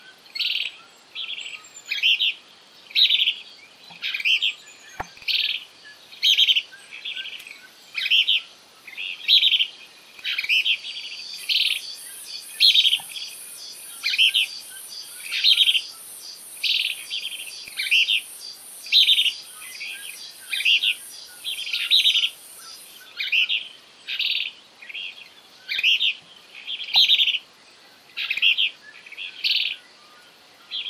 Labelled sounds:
Plain-crested Elaenia (Elaenia cristata)
- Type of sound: song
- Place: Santa Rita do Novo Destino, Goiás, Chácara Jayrson, Brazil
- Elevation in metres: 500
- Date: 2020-11-06 5:21